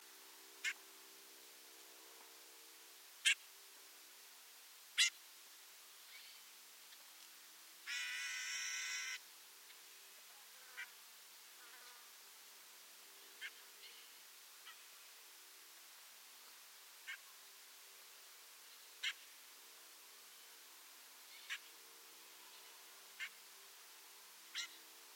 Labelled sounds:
Trumpeter Finch (Bucanetes githagineus)
- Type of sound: call, song
- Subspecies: zedlitzi
- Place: Errachidia Province, Meknès-Tafilalet, Morocco
- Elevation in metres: 850
- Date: 2016-11-17 12:30